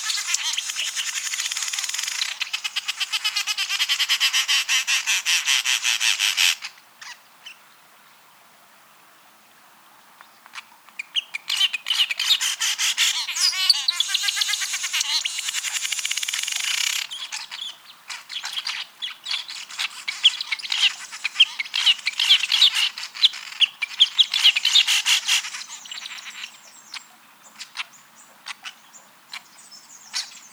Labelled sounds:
Cape Weaver (Ploceus capensis)
- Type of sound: song